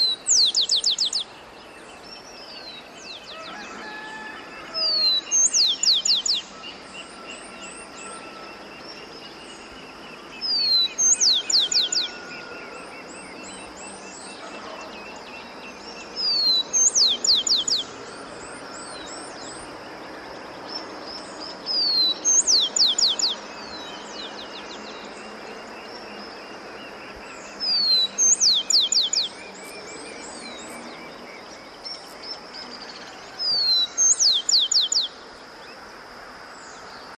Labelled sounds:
Rufous-collared Sparrow (Zonotrichia capensis)
- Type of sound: song